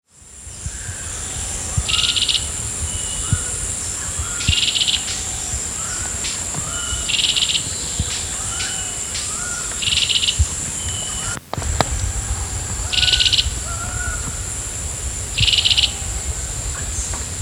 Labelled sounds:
Fulvous-vented Euphonia (Euphonia fulvicrissa)
- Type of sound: call
- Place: Esmeraldas: 23 road km NNW Alto Tambo, 2 km N main road, Ecuador
- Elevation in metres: 250
- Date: 2002-02-15 08:58